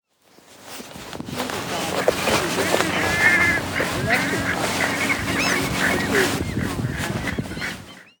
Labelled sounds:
Red-necked Grebe (Podiceps grisegena)
- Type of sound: duet, song
- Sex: female, male
- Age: adult
- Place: Westchester Lagoon, Anchorage, Anchorage, Alaska, United States
- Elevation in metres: 0
- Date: 2023-05-31 13:00
- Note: natural vocalization from across the lagoon, the birds were building a nest on the edge of a smll island